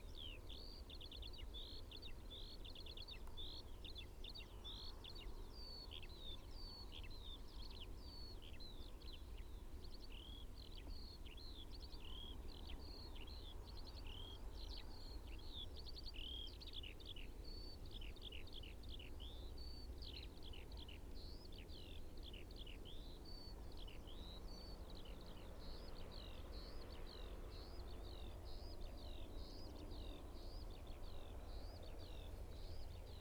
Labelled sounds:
Eurasian Skylark (Alauda arvensis)
- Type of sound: song